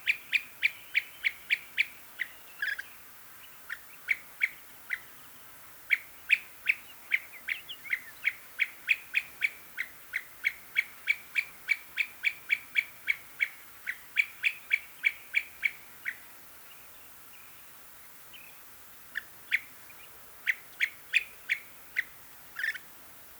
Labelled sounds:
Brown-crested Flycatcher (Myiarchus tyrannulus)
- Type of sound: call